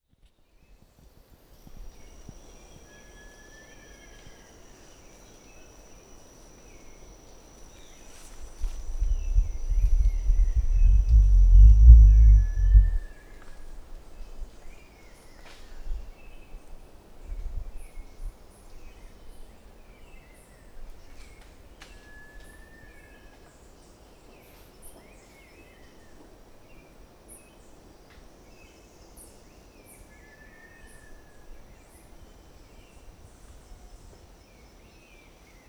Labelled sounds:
Little Tinamou (Crypturellus soui)
- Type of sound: song
- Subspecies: nigriceps
- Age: adult
- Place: Cóndor Mirador road, El Pangui, Zamora Chinchipe, Ecuador
- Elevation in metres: 1500
- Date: 2023-03-17 09:30